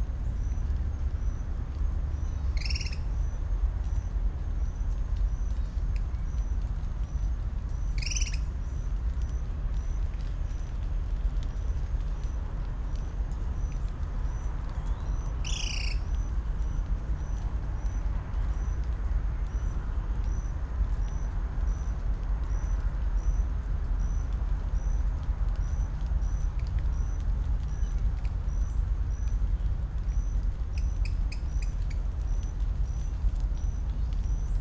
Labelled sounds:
Pale-eyed Pygmy Tyrant (Atalotriccus pilaris)
- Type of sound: song